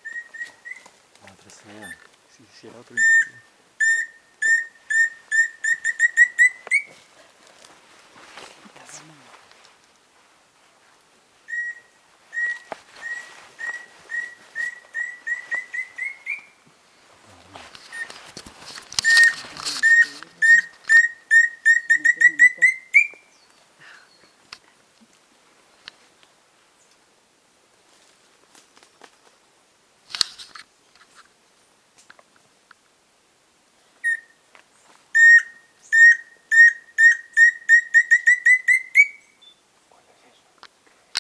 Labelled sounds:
Chestnut-naped Antpitta (Grallaria nuchalis)
- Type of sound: song